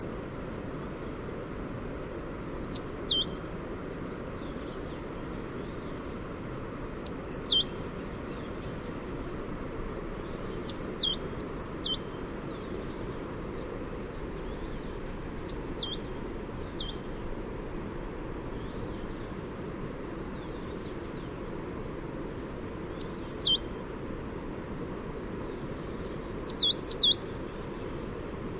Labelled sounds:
Rufous-naped Tit (Periparus rufonuchalis)
- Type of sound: call
- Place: Alamudun, Chuy Province, Kyrgyzstan
- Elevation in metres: 2200
- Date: 2004-07-15 09:00